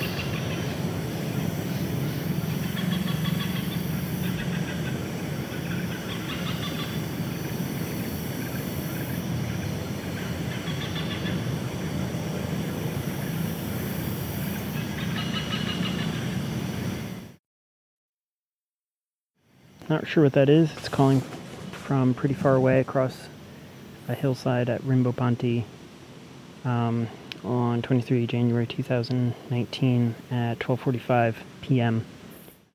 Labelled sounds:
Oriental Pied Hornbill (Anthracoceros albirostris)
- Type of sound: call